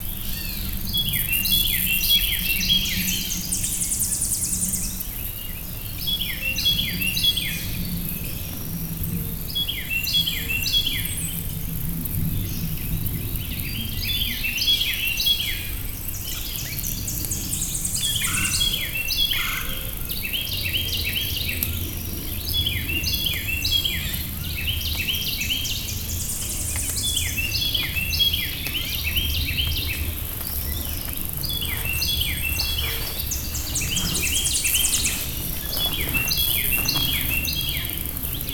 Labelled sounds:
Tennessee Warbler (Leiothlypis peregrina)
- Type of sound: song
- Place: Upperville, Fauquier County, Virginia, United States
- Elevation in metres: 150
- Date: 2023-05-13 09:35